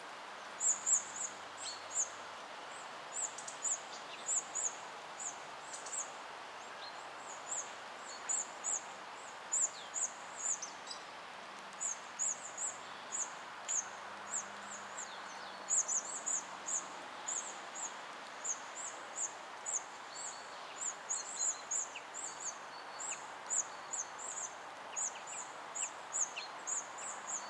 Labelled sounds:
Hawfinch (Coccothraustes coccothraustes)
- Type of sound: call
- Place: Gaaden (near Gaaden bei Mödling), Mödling, Niederösterreich, Austria
- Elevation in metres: 320
- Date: 2023-11-02 08:30